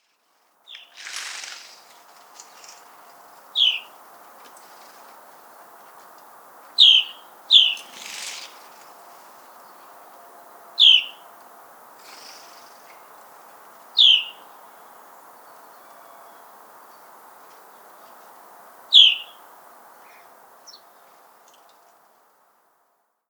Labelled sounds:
House Sparrow (Passer domesticus)
- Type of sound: alarm call
- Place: Ida Gerhard, Netherlands
- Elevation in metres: 10
- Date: 2021-11-11 09:45